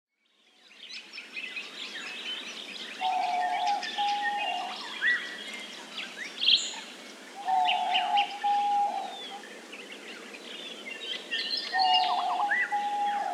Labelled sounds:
Diamond Dove (Geopelia cuneata)
- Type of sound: song
- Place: Murrawombie, Bogan Shire Council, New South Wales, Australia
- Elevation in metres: 160
- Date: 2020-09-01 07:30